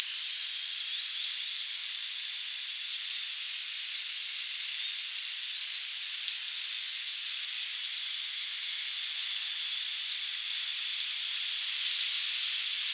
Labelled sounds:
Black-throated Grey Warbler (Setophaga nigrescens)
- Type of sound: call
- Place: Aquiles Serdán - Hermenegildo Galeana (near Ciudad de México), Ciudad de México, Mexico
- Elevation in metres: 2300
- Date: 2019-10-01 08:30
- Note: Recforge II en android MotoG5 plus